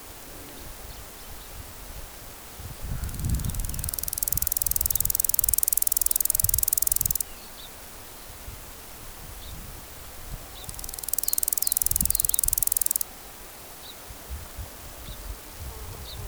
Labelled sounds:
Stenohippus socotranus
- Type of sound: calling song
- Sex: male
- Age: adult
- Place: Socotra, Wadi Dineghen, Yemen
- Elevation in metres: 480
- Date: 2010-11-01 10:11
- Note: RecRF10159